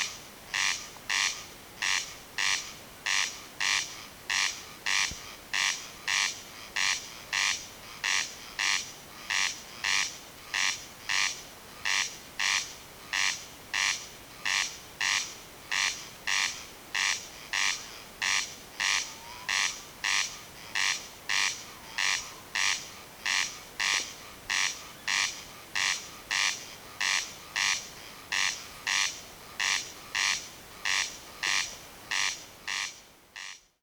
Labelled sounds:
Corn Crake (Crex crex)
- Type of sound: song